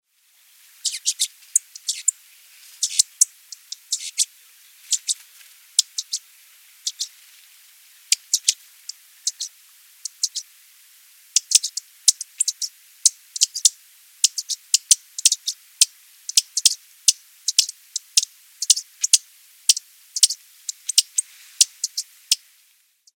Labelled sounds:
Grey-hooded Sierra Finch (Phrygilus gayi)
- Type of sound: song
- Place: El Porvenir, Tierra del Fuego, XII Region, Chile
- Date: 2004-01-23